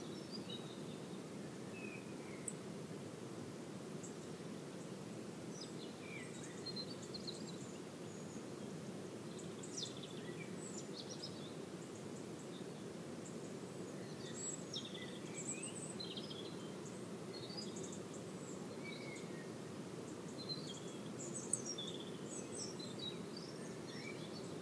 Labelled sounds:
European Robin (Erithacus rubecula)